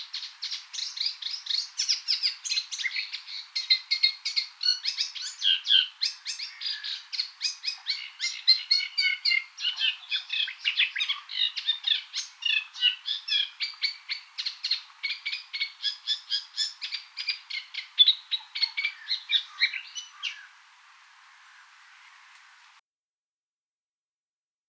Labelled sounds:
Eurasian Reed Warbler (Acrocephalus scirpaceus)
- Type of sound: song